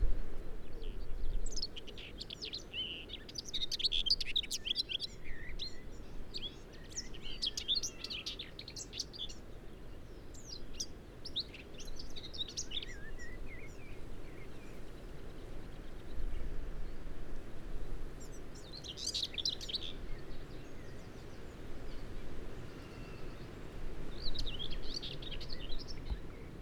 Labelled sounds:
Common Whitethroat (Curruca communis)
- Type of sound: song
- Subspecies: communis
- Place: Ryedale District (near West Heslerton), North Yorkshire, England, United Kingdom
- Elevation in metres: 170
- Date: 2020-05-18 07:31